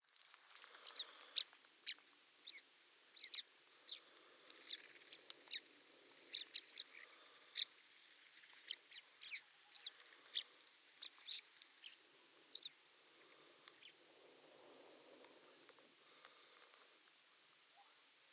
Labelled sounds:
Blyth's Pipit (Anthus godlewskii)
- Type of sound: interaction calls
- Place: Ögiy, Ulziit, Arkhangai, Mongolia
- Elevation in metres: 1300
- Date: 2022-09-09 08:00